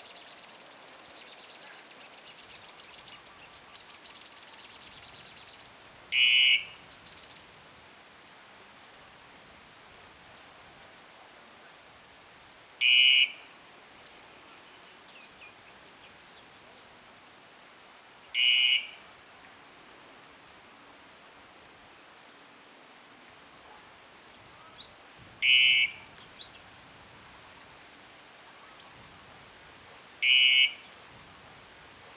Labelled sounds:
Black-collared Starling (Gracupica nigricollis)
- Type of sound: call